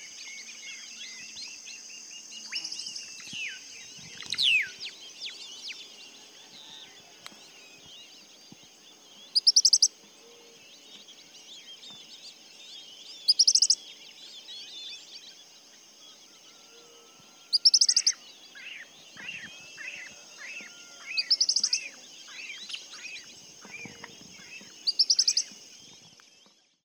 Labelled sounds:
Tropical Kingbird (Tyrannus melancholicus)
- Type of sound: song